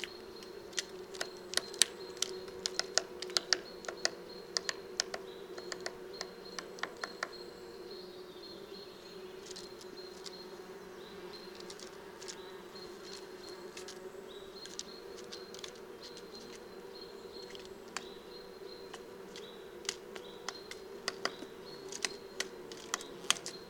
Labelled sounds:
Eurasian Three-toed Woodpecker (Picoides tridactylus)
- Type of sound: feeding